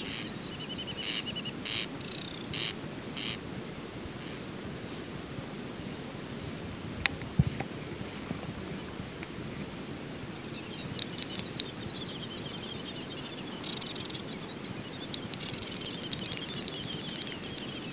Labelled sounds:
Great Snipe (Gallinago media)
- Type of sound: song